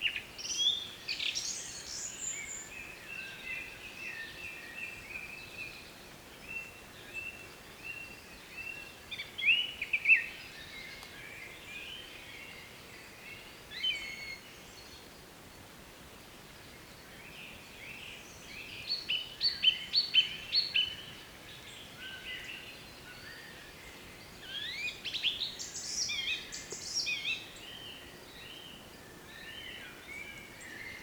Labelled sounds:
Song Thrush (Turdus philomelos)
- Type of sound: song